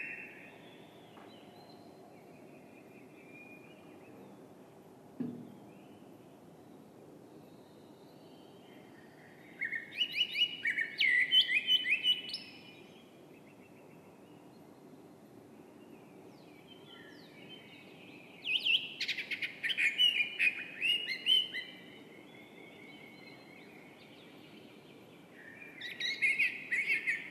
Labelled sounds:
Chinese Blackbird (Turdus mandarinus)